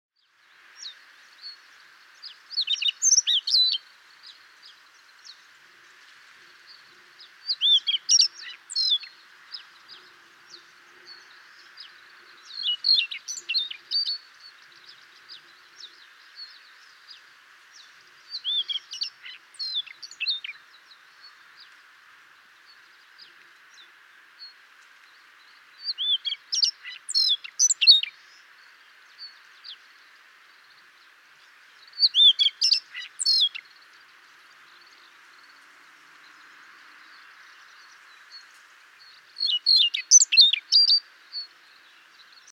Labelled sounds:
Siberian Rubythroat (Calliope calliope)
- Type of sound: song
- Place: Lake Furen area, Hokkaido, Japan
- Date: 2015-06-03 12:00